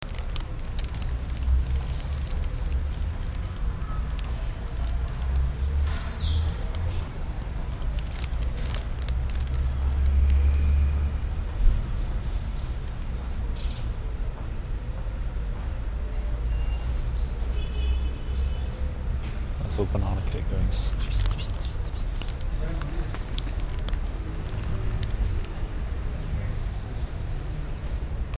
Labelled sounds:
Bananaquit (Coereba flaveola)
- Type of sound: call
- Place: Lima, grounds of Museo de Historia Natural, Peru
- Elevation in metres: 100
- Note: Apologies for noise